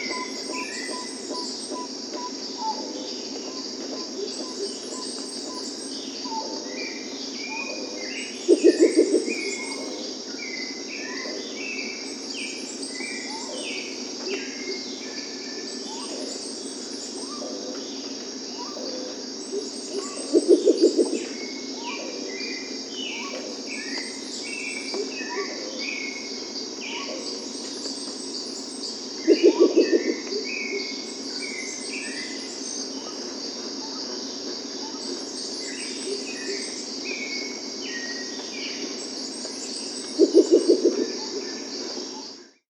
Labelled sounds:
Spectacled Owl (Pulsatrix perspicillata)
- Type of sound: song